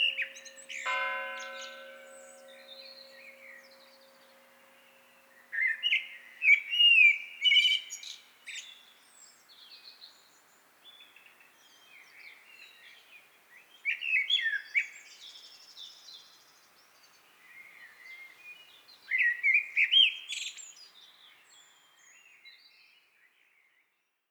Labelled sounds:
Common Blackbird (Turdus merula)
- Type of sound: song